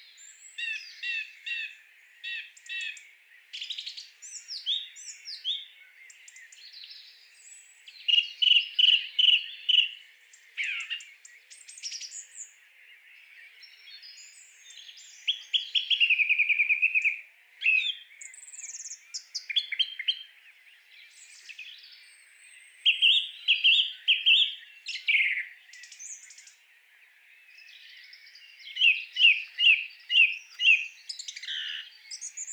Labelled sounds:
Song Thrush (Turdus philomelos)
- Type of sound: song